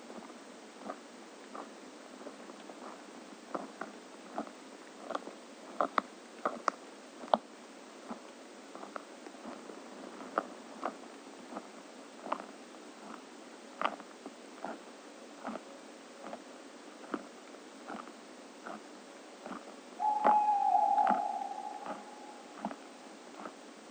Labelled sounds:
Tawny Owl (Strix aluco)
- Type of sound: call